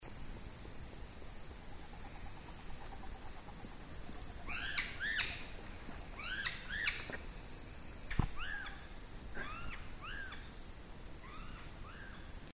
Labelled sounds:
Banggai Crow (Corvus unicolor)
- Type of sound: flight call
- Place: Kokolomboi site 1 above village, Indonesia
- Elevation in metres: 710
- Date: 2011-06-28 07:55
- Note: the fast wing beat, as the bird flies through the subcanopy, is clearly audible at the beginning